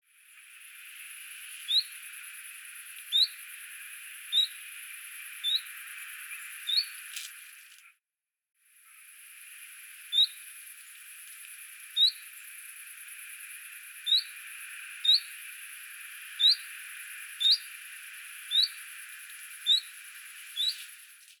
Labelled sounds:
Common Chiffchaff (Phylloscopus collybita)
- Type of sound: call
- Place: Mława (near Mlawa), Mława County, Masovian Voivodeship, Poland
- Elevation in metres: 140
- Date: 2013-09-05 18:30